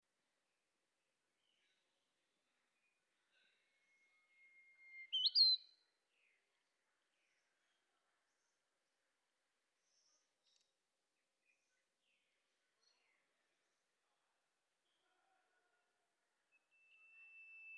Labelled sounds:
Brown-flanked Bush Warbler (Horornis fortipes)
- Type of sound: song
- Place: Hangzhou Botanical Gardens, Hangzhou Shi, Zhejiang Sheng, China
- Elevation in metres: 10
- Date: 2020-06-05 13:31